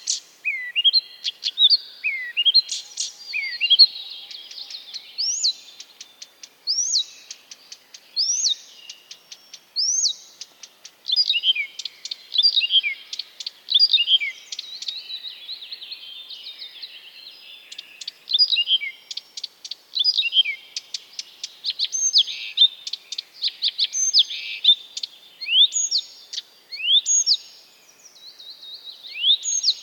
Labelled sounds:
Blyth's Reed Warbler (Acrocephalus dumetorum)
- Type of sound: song